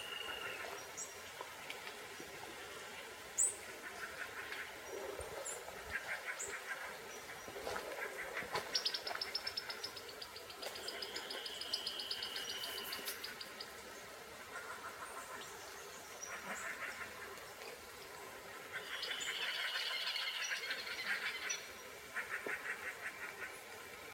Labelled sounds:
Yellow-billed Cacique (Amblycercus holosericeus)